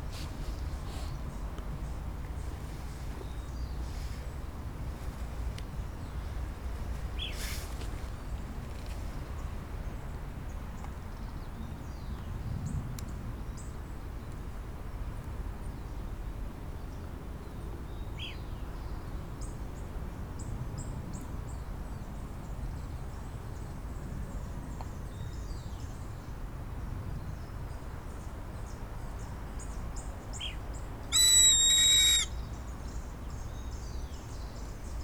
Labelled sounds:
Harris's Hawk (Parabuteo unicinctus)
- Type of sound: call